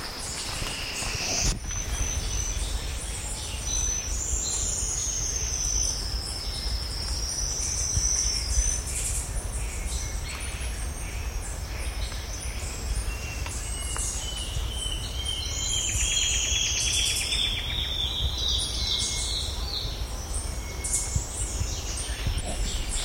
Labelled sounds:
Grey Antwren (Myrmotherula menetriesii)
- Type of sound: song